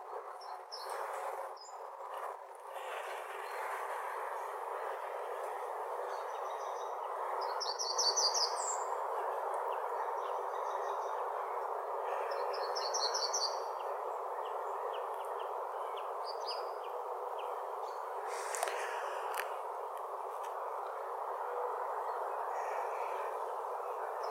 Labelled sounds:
Yellowhammer (Emberiza citrinella)